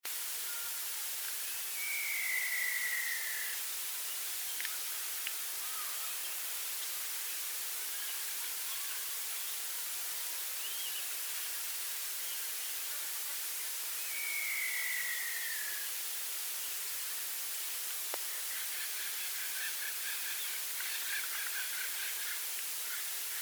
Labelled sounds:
Montezuma Quail (Cyrtonyx montezumae)
- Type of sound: song
- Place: Portal, Cochise County, Arizona, United States
- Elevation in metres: 1500
- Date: 1990-07-05
- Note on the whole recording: Natural song from a male (of a pair) hidden in dense grass with scrub oak and some scattered junipers. The birds were seen when flushed shortly after recording